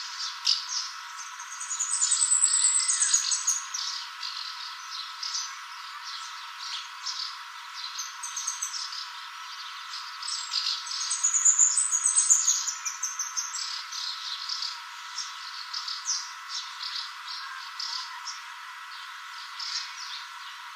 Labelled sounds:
Little Swift (Apus affinis)
- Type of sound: flight call